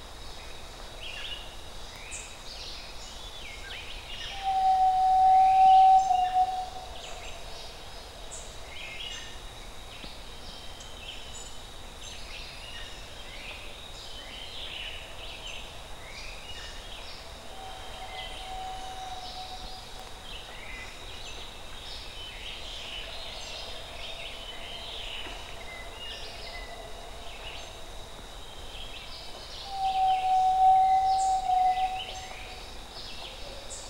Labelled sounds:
Slaty-breasted Tinamou (Crypturellus boucardi)
- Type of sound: song